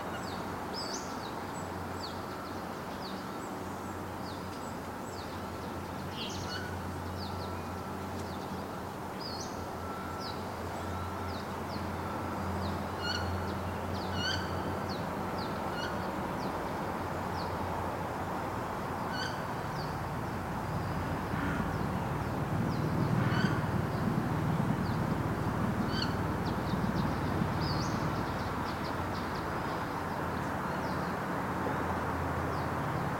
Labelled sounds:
Bewick's Wren (Thryomanes bewickii)